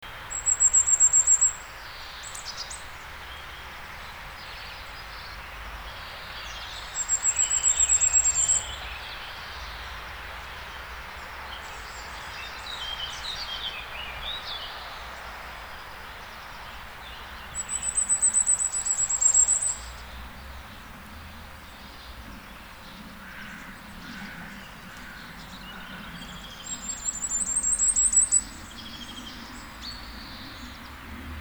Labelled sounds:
Common Firecrest (Regulus ignicapilla)
- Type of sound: song
- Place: Saxony (near Bad Düben), Leipzig, Sachsen, Germany
- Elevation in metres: 100
- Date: 2016-04-16 08:00